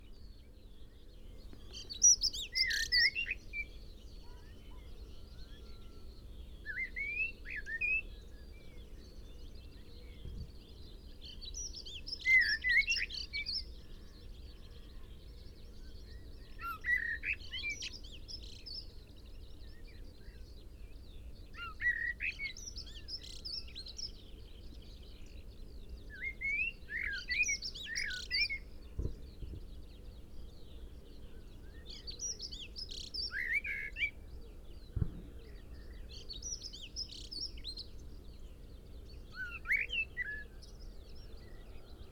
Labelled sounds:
Common Blackbird (Turdus merula)
- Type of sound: song
- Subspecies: merula
- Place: Ryedale Disrict, (near Helperthorpe), North Yorkshire, England, United Kingdom
- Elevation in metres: 80
- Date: 2019-03-26 06:20